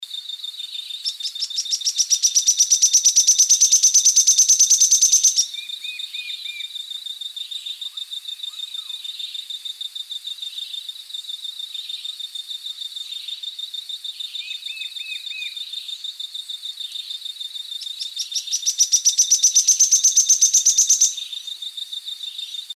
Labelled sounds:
Sharp-tailed Streamcreeper (Lochmias nematura)
- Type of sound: song
- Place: Serra do Mar State Park. Santa Virgínia, Brazil
- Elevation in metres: 900
- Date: 1998-02-01 06:24
- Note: in bushes beside river in humid forest